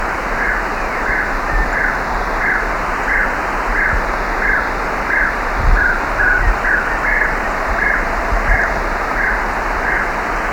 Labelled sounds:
Tawny-breasted Tinamou (Nothocercus julius)
- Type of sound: Song
- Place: Yanacocha Reserve, Pichincha, Ecuador
- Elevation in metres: 3500
- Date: 1996-11-10
- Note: Isolated portion of song from previous cut (#9838)